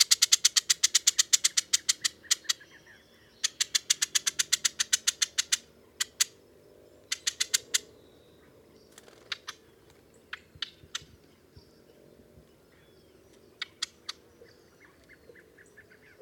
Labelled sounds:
Long-billed Wren (Cantorchilus longirostris)
- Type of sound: call